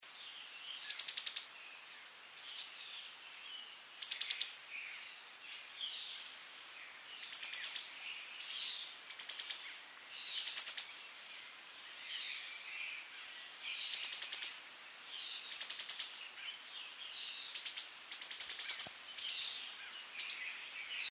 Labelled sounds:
Squamate Antbird (Myrmoderus squamosus)
- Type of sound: call
- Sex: female, male
- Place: Boraceia Biological Station, SP state, Brazil
- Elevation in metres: 950
- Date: 1997-12-19 15:30